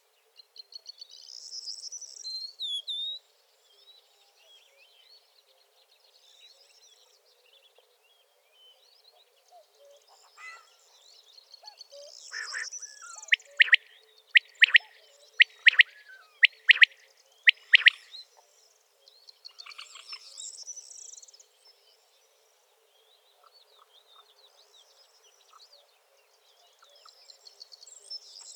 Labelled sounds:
Common Quail (Coturnix coturnix)
- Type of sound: song